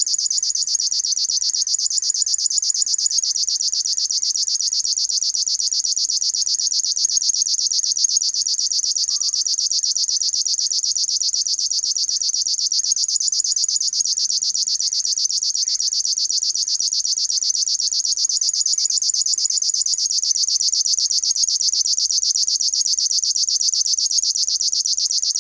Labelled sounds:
River Warbler (Locustella fluviatilis)
- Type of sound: song